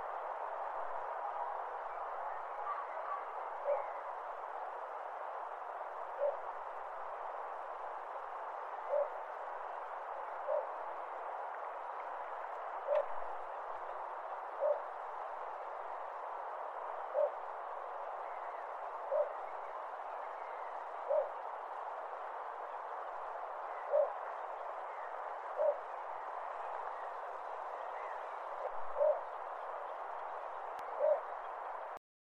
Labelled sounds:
Little Bittern (Ixobrychus minutus)
- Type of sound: song